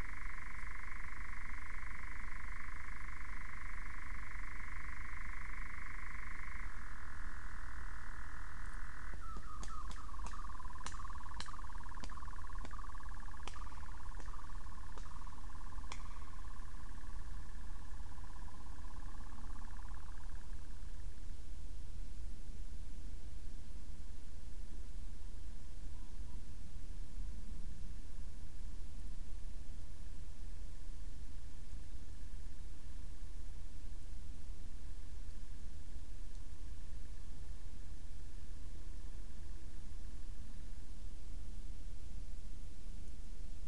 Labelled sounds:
European Nightjar (Caprimulgus europaeus)